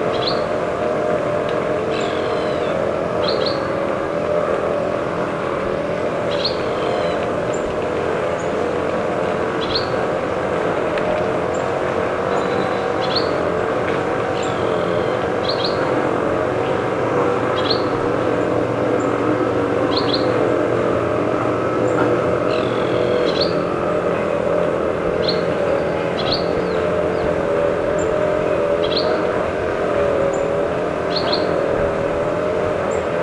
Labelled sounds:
Yellow-throated Euphonia (Euphonia hirundinacea)
- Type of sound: call